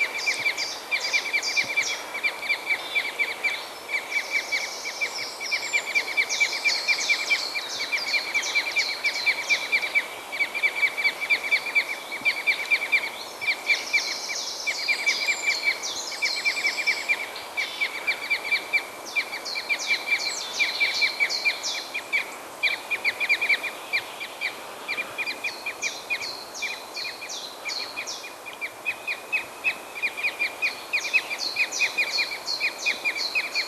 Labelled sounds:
Red Crossbill (Loxia curvirostra)
- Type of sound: call